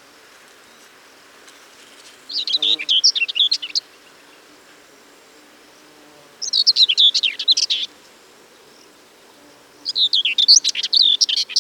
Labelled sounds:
Common Whitethroat (Curruca communis)
- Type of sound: song